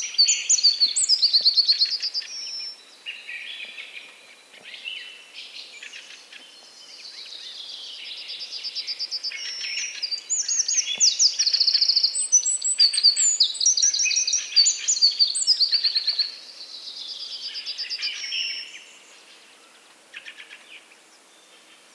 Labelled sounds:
Eurasian Wren (Troglodytes troglodytes)
- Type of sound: song